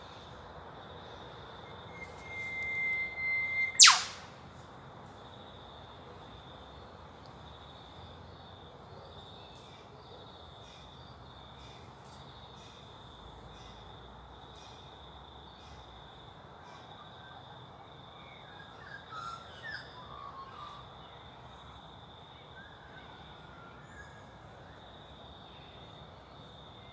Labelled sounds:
Eastern Whipbird (Psophodes olivaceus)
- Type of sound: duet, song
- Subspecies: olivaceus
- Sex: female, male
- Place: Berry, City of Shoalhaven, New South Wales, Australia
- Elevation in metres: 10
- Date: 2021-03-09 06:38
- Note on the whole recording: pair foraging in suburban garden